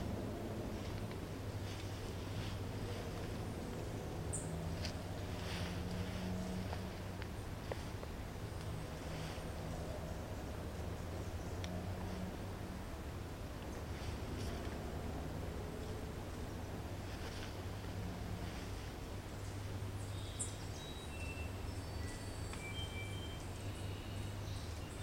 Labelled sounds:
Green-breasted Mountaingem (Lampornis sybillae)
- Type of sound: song